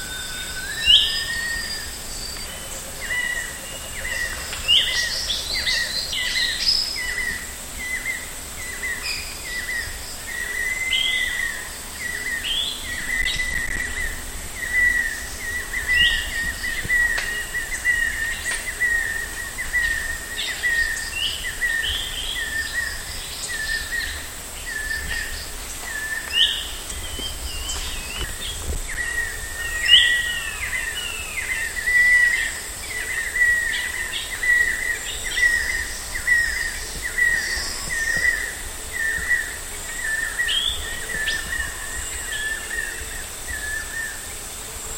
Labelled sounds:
Banded Kingfisher (Lacedo pulchella)
- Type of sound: song